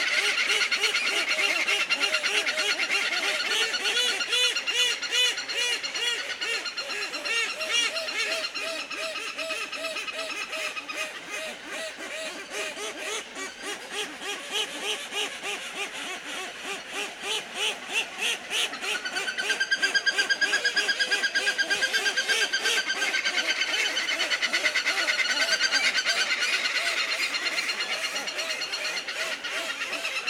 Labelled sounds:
Westland Petrel (Procellaria westlandica)